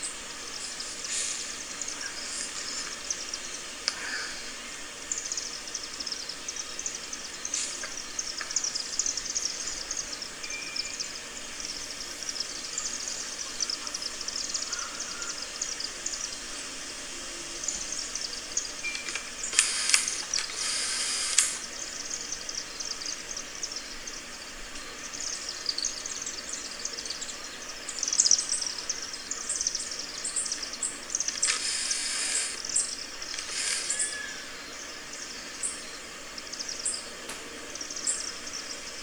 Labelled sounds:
Chimney Swift (Chaetura pelagica)
- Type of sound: call